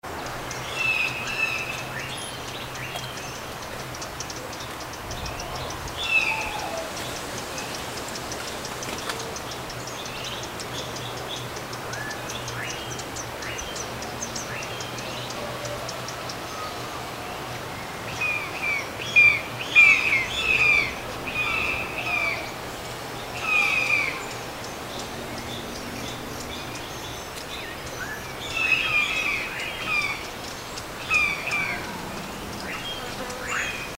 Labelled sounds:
Brown Jay (Psilorhinus morio)
- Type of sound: call
- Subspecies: morio
- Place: Hotel Bougainvillea, San Jose, Costa Rica
- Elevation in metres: 1500
- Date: 2012-06-28
- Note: Several birds moving about the canopy behind the hotel grounds